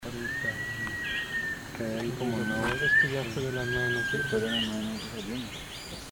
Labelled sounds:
Barred Puffbird (Nystalus radiatus)
- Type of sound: song
- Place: El canon del Rio Claro, Antioquia, Colombia
- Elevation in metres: 300
- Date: 2012-09-08 07:39